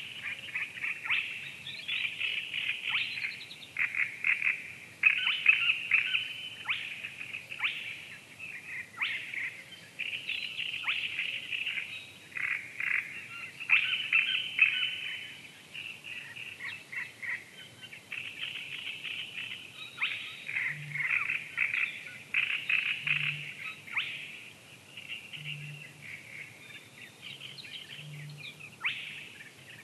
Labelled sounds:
Great Reed Warbler (Acrocephalus arundinaceus)
- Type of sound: song